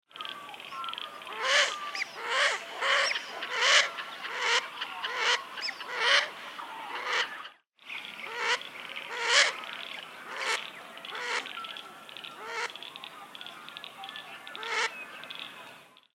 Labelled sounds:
Grey Teal (Anas gracilis)
- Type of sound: call
- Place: Goldie, Macedon Ranges Shire, Victoria, Australia
- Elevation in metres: 550
- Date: 2020-09-04 08:00